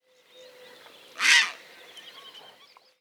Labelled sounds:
Grey Heron (Ardea cinerea)
- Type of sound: alarm call, flight call
- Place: Gmina Goniądz (near Wroceń), Powiat moniecki, Podlaskie, Poland
- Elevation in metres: 120
- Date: 2021-07-15 05:12
- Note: Bird chased by Lapwing.Biebrza river valley, small village, ME 66, Tascam DR-100 MK III